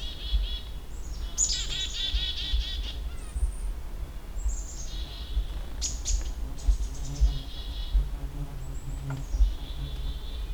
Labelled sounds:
Black-capped Chickadee (Poecile atricapillus)
- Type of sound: alarm call